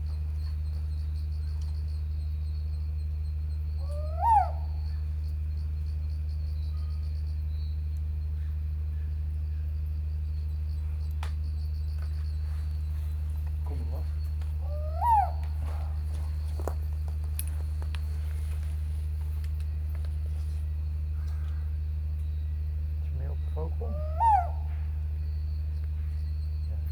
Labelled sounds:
White-browed Owl (Athene superciliaris)
- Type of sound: song
- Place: Berenty Reserve, Toliara Province, Madagascar
- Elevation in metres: 30
- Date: 2018-10-20 20:00